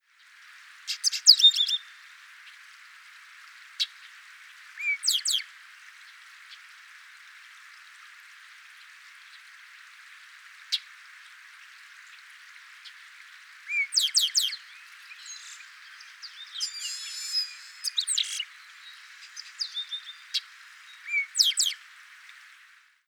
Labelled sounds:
Yellow-winged Blackbird (Agelasticus thilius)
- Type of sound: song
- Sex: male
- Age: juvenile
- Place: Parque Bicentenario de Vitacura, Santiago, Región Metropolitana, Chile
- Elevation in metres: 650
- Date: 2017-07-04 15:00